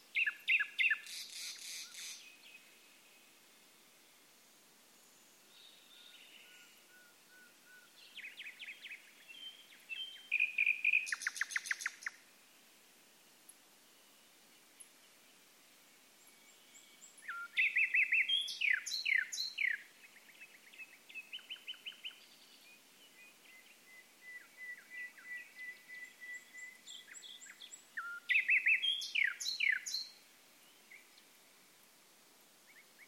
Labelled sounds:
Common Nightingale (Luscinia megarhynchos)
- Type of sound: song